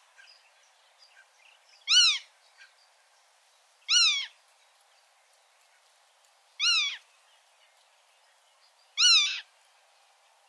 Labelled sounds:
Black-tailed Godwit (Limosa limosa)